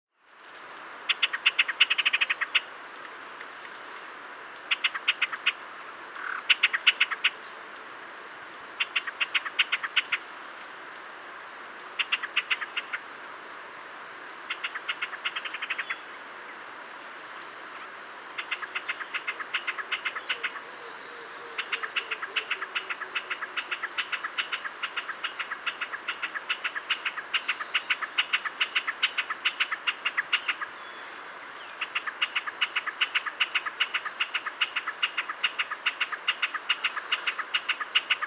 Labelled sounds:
Stripe-faced Greenbul (Arizelocichla striifacies)